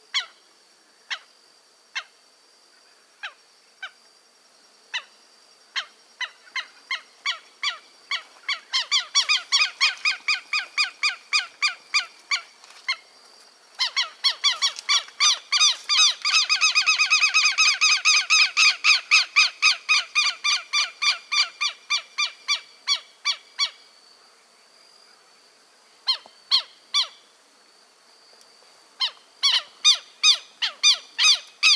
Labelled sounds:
Southern Lapwing (Vanellus chilensis)
- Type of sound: call